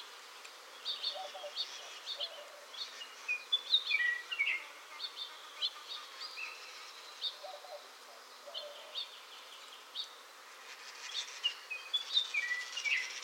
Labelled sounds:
Scott's Oriole (Icterus parisorum)
- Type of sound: song